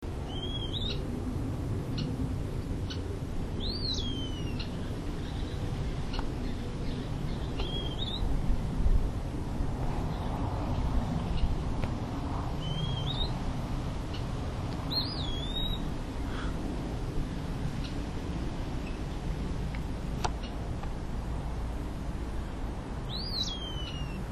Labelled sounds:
Eastern Wood Pewee (Contopus virens)
- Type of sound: call, song
- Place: Melrose Migrant Trap, Roosevelt County, New Mexico, United States
- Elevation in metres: 1320
- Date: 2011-06-05